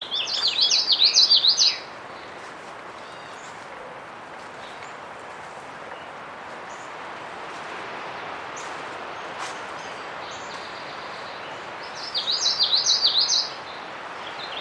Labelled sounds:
Common Yellowthroat (Geothlypis trichas)
- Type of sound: song
- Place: Biddeford Beach (East Point Sanctuary), York County, Maine, United States
- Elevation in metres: 10
- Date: 2017-06-07 10:29
- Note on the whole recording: Natural vocalization, bird was in wet area bushes about 8 feet tall